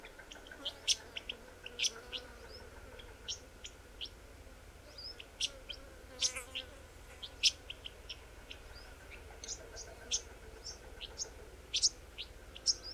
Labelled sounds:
Purple Sunbird (Cinnyris asiaticus)
- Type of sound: call
- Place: Al Batinah South Governorate, Oman
- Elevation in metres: 280
- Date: 2018-11-07 14:50